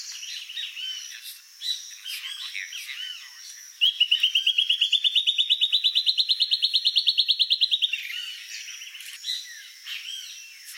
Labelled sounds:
Silvered Antbird (Sclateria naevia)
- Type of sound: call
- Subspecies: naevia
- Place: Mahaica River, Guyana
- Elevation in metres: 0
- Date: 2020-01-20 07:00